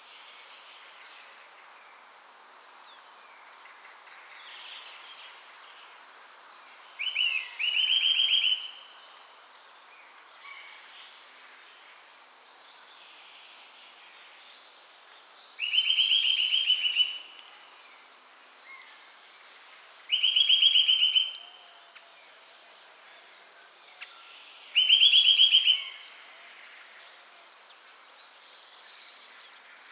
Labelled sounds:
Eurasian Nuthatch (Sitta europaea)
- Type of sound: song
- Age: adult
- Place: field forest Hagenheim N, Hofstetten, Landsberg/Lech, Oberbayern, Bayern, Germany
- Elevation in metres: 700
- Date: 2021-02-20 11:08